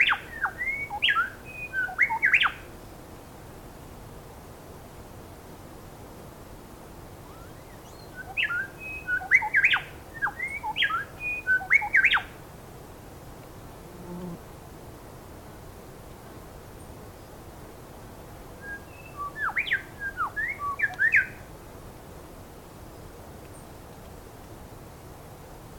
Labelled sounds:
Whiskered Wren (Pheugopedius mystacalis)